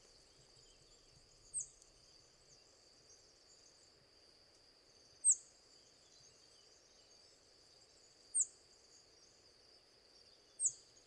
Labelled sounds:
Rock Bunting (Emberiza cia)
- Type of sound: call